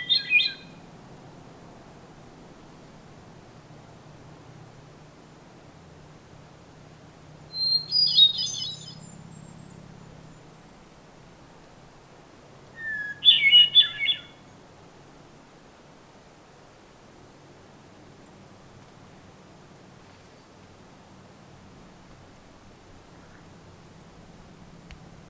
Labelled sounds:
Hermit Thrush (Catharus guttatus)
- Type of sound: song